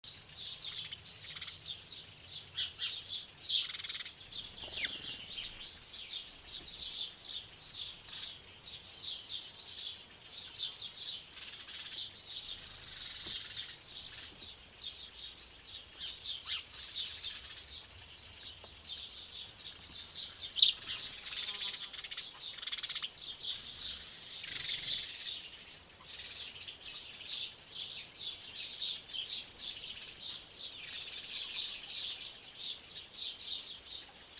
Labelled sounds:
House Sparrow (Passer domesticus)
- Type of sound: alarm call, begging call, call, flight call
- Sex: female, male
- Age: juvenile
- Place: cerca del pantano de la minilla, sevilla, andalucía, Spain
- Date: 2016-06-02
- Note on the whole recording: Parte 16 de 31. Una jornada en una colonia de cría de gorrión común ubicada en el puente que cruza un pequeño arroyo en el campo cerca de una explotación de ganado vacuno. Junto a los gorriones se oyen en segundo plano las especies forestales que comparten este hábitat y también el macho residente de ruiseñor común que vive en la orilla del este arroyo. De vez en cuándo algún depredador hace que todas las aves de la zona prorrumpan en llamadas de alarma. Algún mugido esporádico denota la cercanía de las vacas de esta explotación